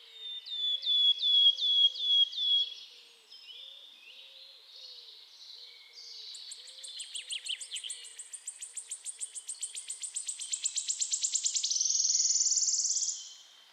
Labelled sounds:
Wood Warbler (Phylloscopus sibilatrix)
- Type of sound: song